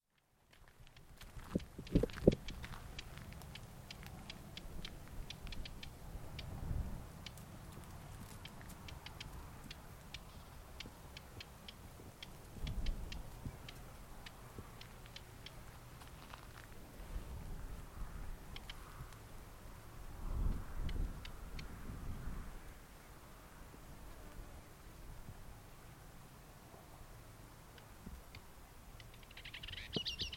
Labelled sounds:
Sykes's Warbler (Iduna rama)
- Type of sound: call, song
- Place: Topar Village, Almaty Province, Kazakhstan
- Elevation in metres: 360
- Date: 2017-07-02 10:30
- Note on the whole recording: One bird of a small (family?) group calling and giving short bursts of song in tamarisk clumps by road. Also Lesser Whitethroat calling erratically from 0:32